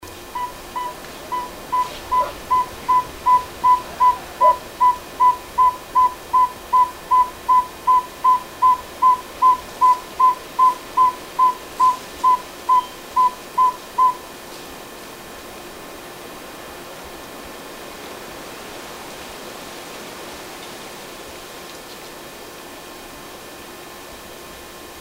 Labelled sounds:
Unspotted Saw-whet Owl (Aegolius ridgwayi)
- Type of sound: song
- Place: Volcan Irazu National Park, Costa Rica
- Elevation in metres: 3400
- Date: 2014-01-06 21:30
- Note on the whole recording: song from a bird in oak woodland next to a potato field